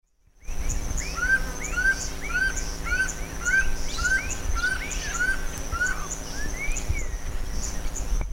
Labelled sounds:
Common Scimitarbill (Rhinopomastus cyanomelas)
- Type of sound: call
- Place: Itulu Hills East, Tanzania
- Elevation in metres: 1080
- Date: 2011-01-22 08:00